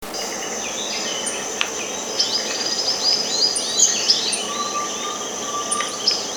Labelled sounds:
White-throated Jacamar (Brachygalba albogularis)
- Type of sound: call
- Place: Rio Branco, Rio Branco, Acre, Brazil
- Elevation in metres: 160
- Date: 2014-05-14 08:30
- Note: Campus, Universidade Federal do Acre